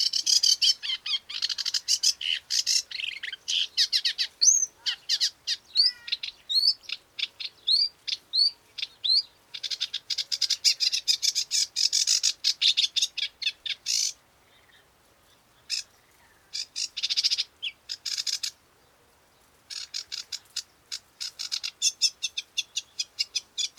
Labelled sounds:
Sedge Warbler (Acrocephalus schoenobaenus)
- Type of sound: song